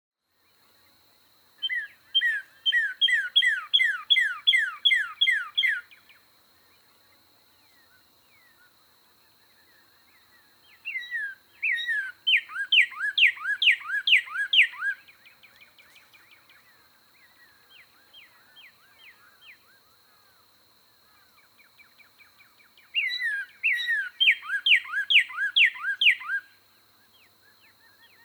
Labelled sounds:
Northern Cardinal (Cardinalis cardinalis)
- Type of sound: call, song
- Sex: female
- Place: south Shiloh Marsh area, Merritt Island NWR, Florida, United States
- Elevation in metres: 0
- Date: 2014-02-26 07:50
- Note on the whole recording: the same female Northern Cardinal both sang and called from mangrove by marsh, unknown sex in background cardinal